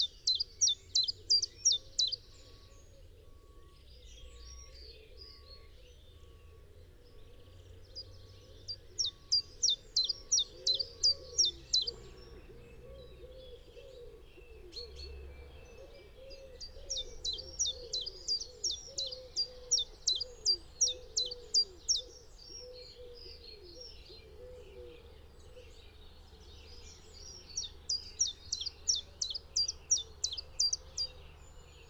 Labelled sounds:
Common Chiffchaff (Phylloscopus collybita)
- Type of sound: song